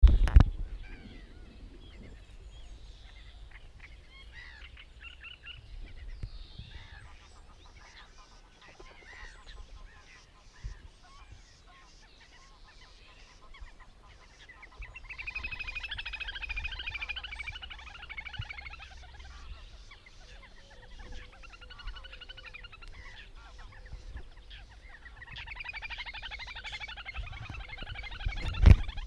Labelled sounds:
Little Grebe (Tachybaptus ruficollis)
- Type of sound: call
- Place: Gmina Milicz, milicki, Województwo dolnośląskie, Poland
- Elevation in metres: 110
- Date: 2019-06-16 07:00